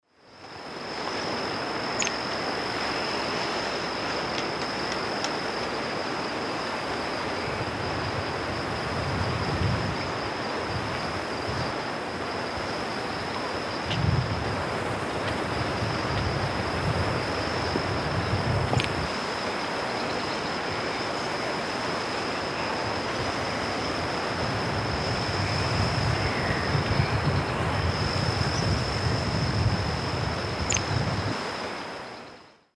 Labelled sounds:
Rufous-tailed Tyrant (Knipolegus poecilurus)
- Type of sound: flight song
- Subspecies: peruanus
- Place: Napo: km 13 Loreto road, Ecuador
- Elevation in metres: 1100